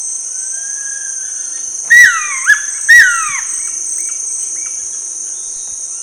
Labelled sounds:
Buff-throated Woodcreeper (Xiphorhynchus guttatus)
- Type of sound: call
- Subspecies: guttatoides
- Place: Uarini, State of Amazonas, Brazil
- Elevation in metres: 40
- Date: 2018-04-04 07:30